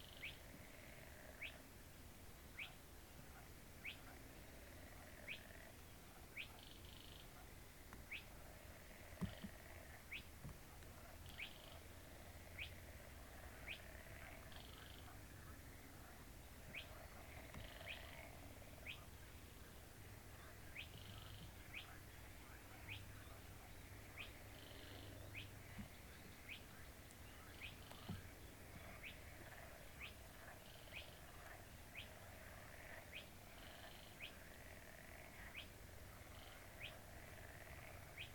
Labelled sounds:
Spotted Crake (Porzana porzana)
- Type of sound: song